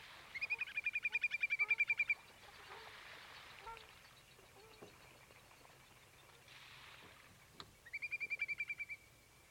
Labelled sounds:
Eurasian Whimbrel (Numenius phaeopus)
- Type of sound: call
- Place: Boulemane Province, Fez-Meknès, Morocco
- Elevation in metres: 1700
- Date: 2019-09-19 09:10